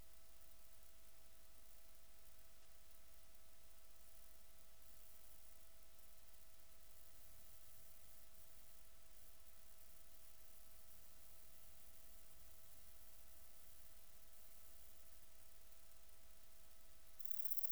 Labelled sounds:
Pyrenean Bush-cricket (Antaxius hispanicus)